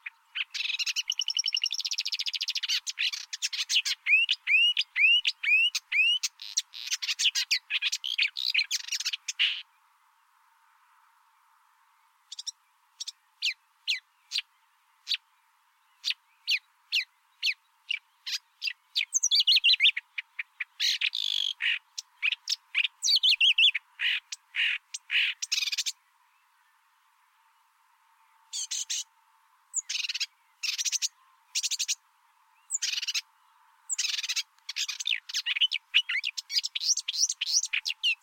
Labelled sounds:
Marsh Warbler (Acrocephalus palustris)
- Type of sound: song